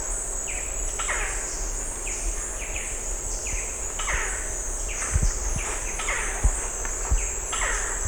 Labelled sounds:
Red-necked Woodpecker (Campephilus rubricollis)
- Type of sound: call
- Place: San Miguel de Betania, north of Las Claritas, Bolivar, Venezuela
- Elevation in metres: 170
- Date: 1994-07-12
- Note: Edited version of previous cut (#9091)